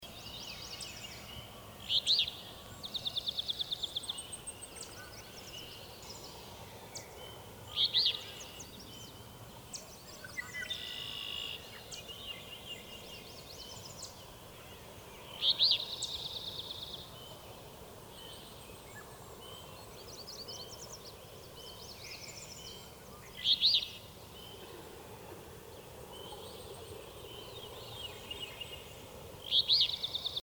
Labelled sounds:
Alder Flycatcher (Empidonax alnorum)
- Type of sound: song
- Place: Watts Flats WMA, Town of Harmony (near Ashville), Chautauqua County, New York, United States
- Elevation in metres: 440
- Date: 2016-05-22 07:08
- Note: 5db of boost used, intervals shortened